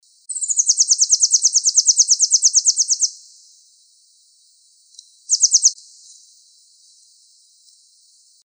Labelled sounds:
Sichuan Leaf Warbler (Phylloscopus forresti)
- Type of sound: song
- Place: Bei Mu-Ping area, Wolong-Balang Shan highway, Sichuan, China
- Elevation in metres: 3300
- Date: 2020-05-01 15:00